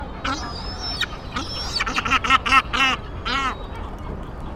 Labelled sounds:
Caspian Gull (Larus cachinnans)
- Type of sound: call
- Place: Hamburg, Hamburg, Germany
- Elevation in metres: 0
- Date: 2019-11-24 11:00